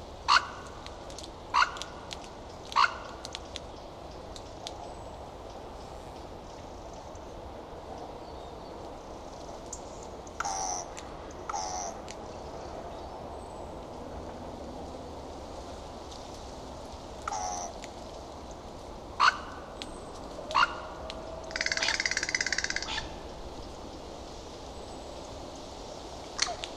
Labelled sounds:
Carrion Crow (Corvus corone)
- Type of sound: call